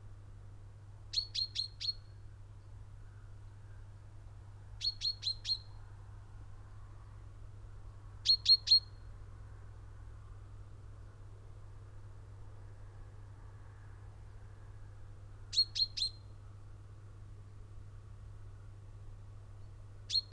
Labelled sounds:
Common Chaffinch (Fringilla coelebs)
- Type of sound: call